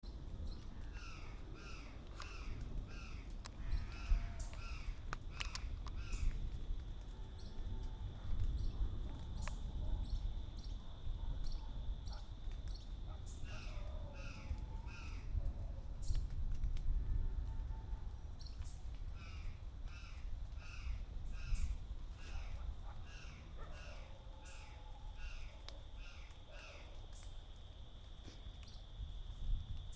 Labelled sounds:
Curl-crested Jay (Cyanocorax cristatellus)
- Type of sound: call
- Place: Piracaia, São Paulo, Brazil
- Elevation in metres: 1100
- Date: 2014-02-14 19:30